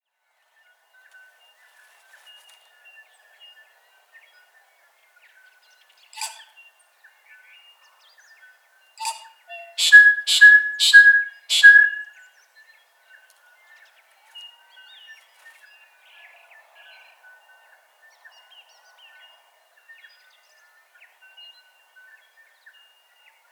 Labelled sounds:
Tui (Prosthemadera novaeseelandiae)
- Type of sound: call, song
- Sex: male
- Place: Mount Cargill, Dunedin City, Otago, New Zealand
- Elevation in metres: 300
- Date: 2016-12-21 06:00
- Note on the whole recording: Three song types: AB1B2A1CB3A1A